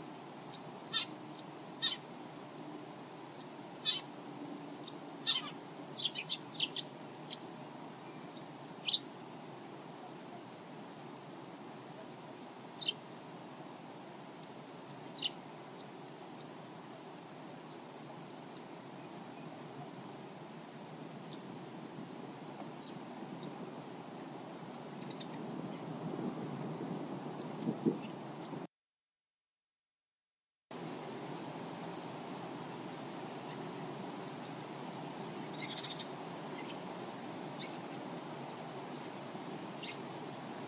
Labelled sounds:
Eurasian Tree Sparrow (Passer montanus)